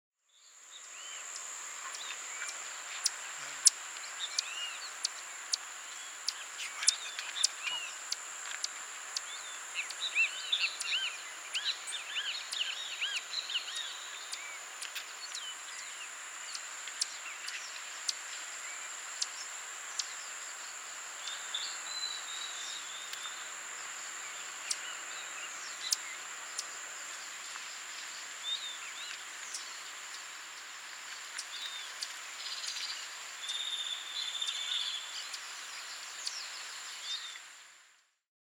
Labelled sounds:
Veraguan Mango (Anthracothorax veraguensis)
- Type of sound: call
- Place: Las Lajas, Panama
- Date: 2015-02-27 16:00